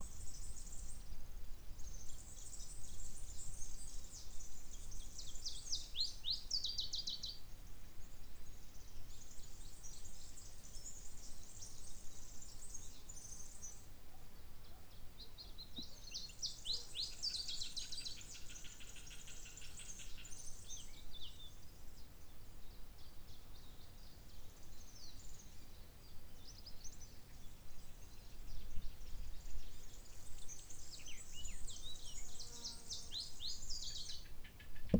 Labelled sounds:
Iberian Chiffchaff (Phylloscopus ibericus)
- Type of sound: song
- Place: Várzea de Rio de Moinhos, Portugal
- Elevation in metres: 10
- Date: 2024-02-20 11:41